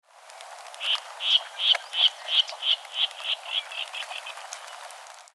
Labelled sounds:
Virginia Rail (Rallus limicola)
- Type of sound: song
- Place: Revelstoke, Columbia-Shuswap, British Columbia, Canada
- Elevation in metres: 440
- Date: 2016-06-12 10:00